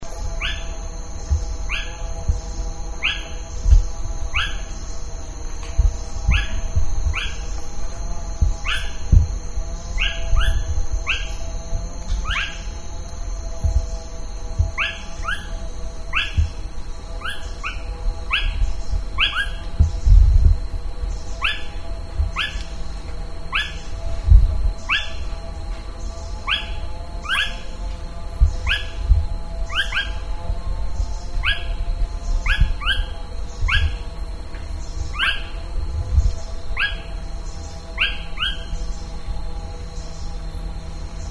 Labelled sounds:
Blackish Tapaculo (Scytalopus latrans)
- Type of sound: song
- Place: San Bernardo (Cundinamarca), Colombia
- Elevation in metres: 2500
- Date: 2008-08-03